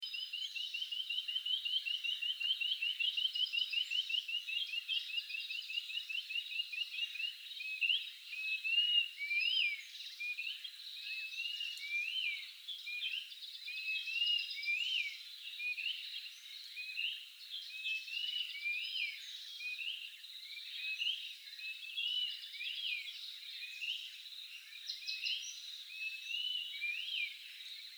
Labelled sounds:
Greater Pewee (Contopus pertinax)
- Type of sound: dawn song
- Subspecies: pertinax
- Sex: male
- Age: adult
- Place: Twilight Campground, Pinaleno Mountains, Graham County, Arizona, United States
- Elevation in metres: 2300
- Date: 2020-06-12 04:33
- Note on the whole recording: not seen; interval shortened at 1:21; from high in a conifer; first of three individuals recorded; many excited series between the primary songs